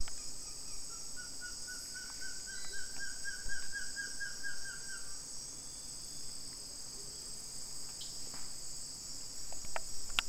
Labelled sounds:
Buff-throated Woodcreeper (Xiphorhynchus guttatus)
- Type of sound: song
- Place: Chiroisla, Orellana, Ecuador
- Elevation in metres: 220
- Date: 2014-08-06 16:00
- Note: Bosque estacionalmente inundado / Swamp forest May be Frederickena unduliger?